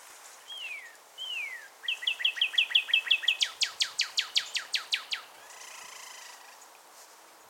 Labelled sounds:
Northern Cardinal (Cardinalis cardinalis)
- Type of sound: song
- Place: Lamar Community College Woods, Prowers Co., Colorado, United States
- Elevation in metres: 1100
- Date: 2019-02-09 12:34
- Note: This is another cut from the bird in XC456485 and XC456486. As in those cuts, note the four part song: (1) "cheer!" notes, (2) "birdie!" notes, (3) "laser tag," (4) a mammal-like chatter